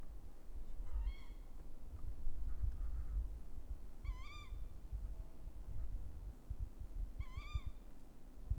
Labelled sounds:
Tawny Owl (Strix aluco)
- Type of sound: song
- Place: Verrone, Biella, Piedmont, Italy
- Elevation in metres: 260
- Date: 2014-05-20 20:30